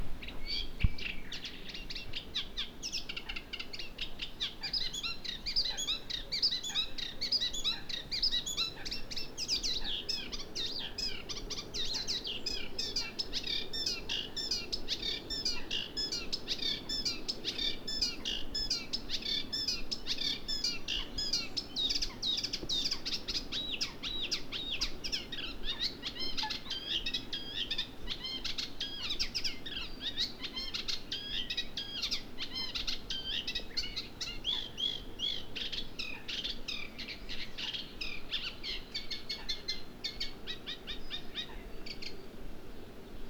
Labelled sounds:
Eurasian Reed Warbler (Acrocephalus scirpaceus)
- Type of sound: song
- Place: Barnim (near Berlin), Berlin, Germany
- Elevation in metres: 40
- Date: 2019-05-05 06:30
- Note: same bird as XC472137